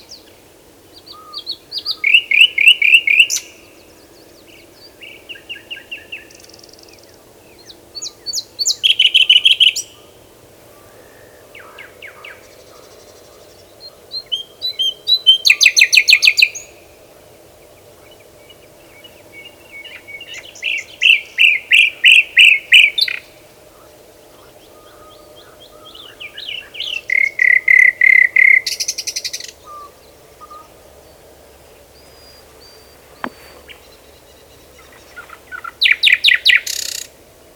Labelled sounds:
Common Nightingale (Luscinia megarhynchos)
- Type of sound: song